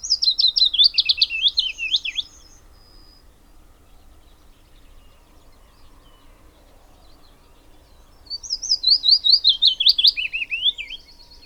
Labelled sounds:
Willow Warbler (Phylloscopus trochilus)
- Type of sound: song